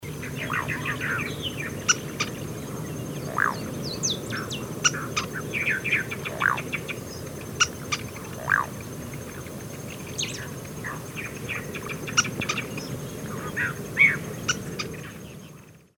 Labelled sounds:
Grey-and-white Tyrannulet (Pseudelaenia leucospodia)
- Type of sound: call
- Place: Guayas: 3 km E Pacoa Beach, Ecuador
- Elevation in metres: 10
- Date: 2002-03-09 06:55